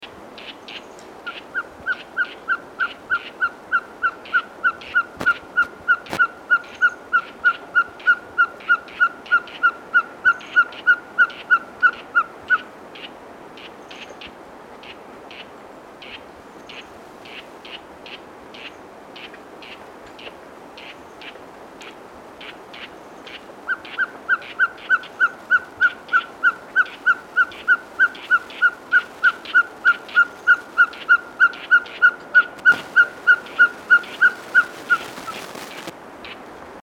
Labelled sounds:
Austral Pygmy Owl (Glaucidium nana)
- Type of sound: song
- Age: adult
- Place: El Chaltén, Lago Argentino Department, Santa Cruz, Argentina
- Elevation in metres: 420
- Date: 2020-01-07 17:00